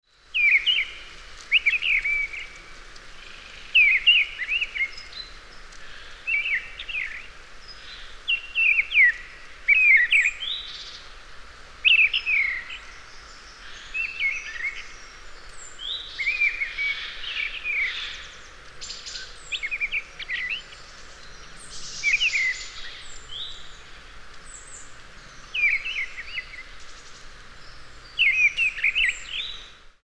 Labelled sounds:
Mistle Thrush (Turdus viscivorus)
- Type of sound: song
- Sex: male
- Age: adult
- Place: Arrondissement de Dijon (near Marcilly-sur-Tille), Côte-d'Or, Bourgogne-Franche-Comté, France
- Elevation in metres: 300
- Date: 2023-02-01 10:30
- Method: in the hand